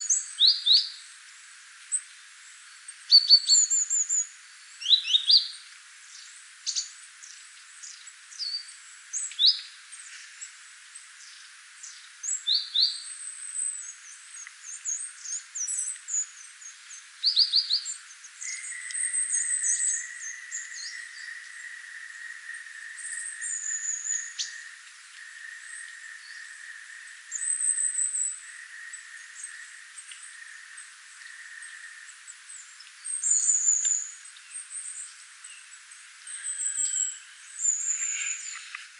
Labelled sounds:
Great Tit (Parus major)
- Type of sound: call
- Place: Siebentischwald, Augsburg, Bavarian Swabia, Bavaria, Germany
- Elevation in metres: 500
- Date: 2014-10-25 09:00